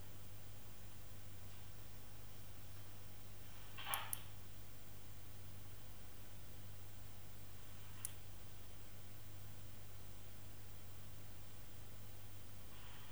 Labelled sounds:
Arnobia ocellata
- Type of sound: calling song